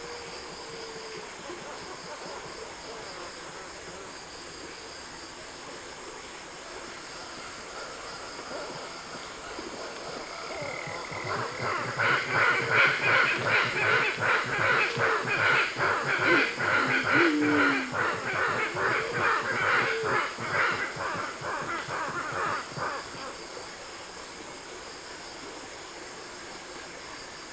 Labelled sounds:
Invisible Rail (Habroptila wallacii)
- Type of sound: song